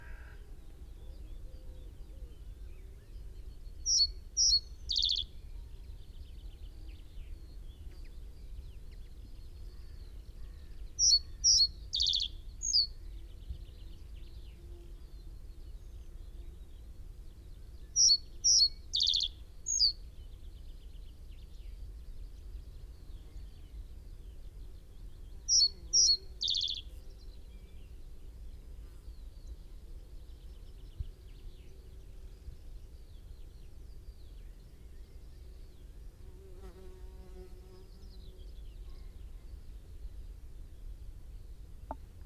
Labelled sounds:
Common Reed Bunting (Emberiza schoeniclus)
- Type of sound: song
- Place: Ryedale District (near West Heslerton), North Yorkshire, England, United Kingdom
- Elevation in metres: 170
- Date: 2017-06-19 06:56
- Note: Reed bunting song ... not filtered ... parabolic ... background